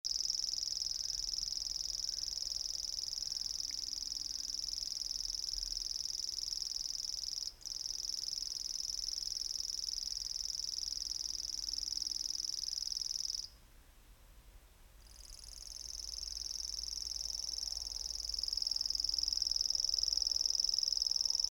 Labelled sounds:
Common Grasshopper Warbler (Locustella naevia)
- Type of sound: song
- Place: Funbo, Uppsala, Uppsala län, Sweden
- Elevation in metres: 10
- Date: 2021-05-28 23:00